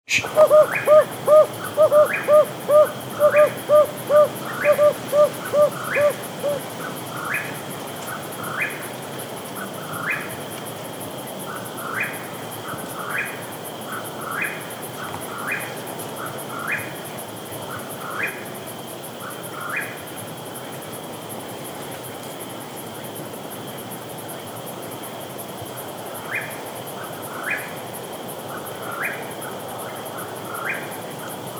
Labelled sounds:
Whiskered Screech Owl (Megascops trichopsis)
- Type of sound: song
- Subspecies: trichopsis
- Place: Cerro San Felipe, Oaxaca, Mexico
- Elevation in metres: 2900
- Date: 2019-03-14 21:00
- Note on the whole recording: "Morse code call" in response to playback from a bird about 3m up in understory of humid pine-oak forest